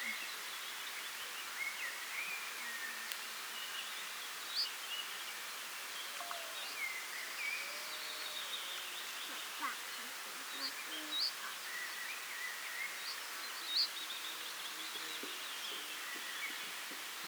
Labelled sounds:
Common Reed Bunting (Emberiza schoeniclus)
- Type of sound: song